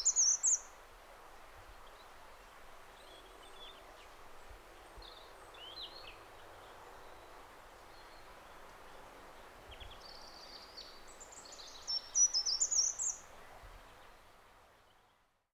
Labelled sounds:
Short-toed Treecreeper (Certhia brachydactyla)
- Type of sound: call